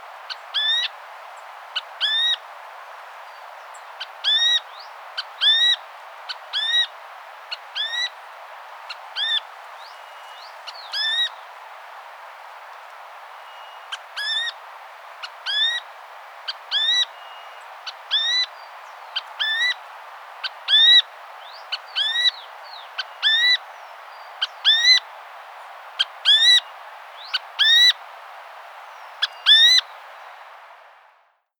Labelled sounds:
Rufous Spinetail (Synallaxis unirufa)
- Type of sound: song
- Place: Guango Lodge, Napo, Ecuador
- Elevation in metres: 2700
- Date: 2017-09-14 09:30